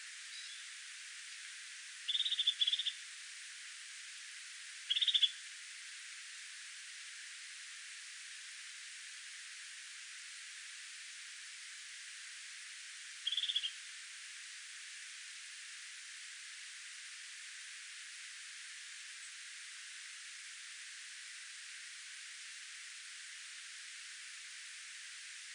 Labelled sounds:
European Crested Tit (Lophophanes cristatus)
- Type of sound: song